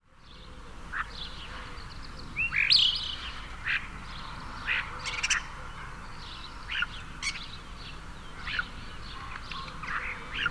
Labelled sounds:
Common Starling (Sturnus vulgaris)
- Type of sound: song
- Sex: male
- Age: adult
- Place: Arrondissement d'Orléans (near Chécy), Loiret, Centre-Val de Loire, France
- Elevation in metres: 110
- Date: 2024-03-31 07:00